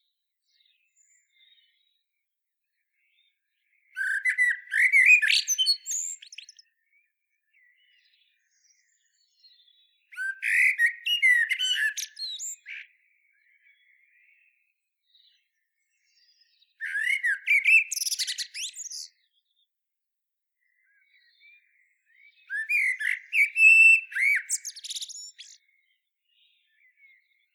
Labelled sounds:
Common Blackbird (Turdus merula)
- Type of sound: song